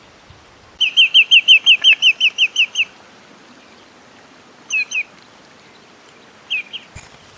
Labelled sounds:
Lesser Yellowlegs (Tringa flavipes)
- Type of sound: song
- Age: adult
- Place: Santa Rita do Novo Destino, Goiás, Chácara Jayrson, Brazil
- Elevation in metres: 500
- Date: 2021-09-08 7:44